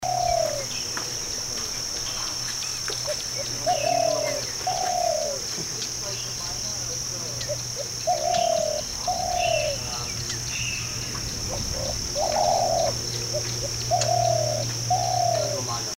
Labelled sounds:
Spotted Dove (Spilopelia chinensis)
- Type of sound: song
- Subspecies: tigrina
- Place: India Wildgrass Lodge, Golaghat, Assam, India
- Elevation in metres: 90
- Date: 2012-11-24 12:30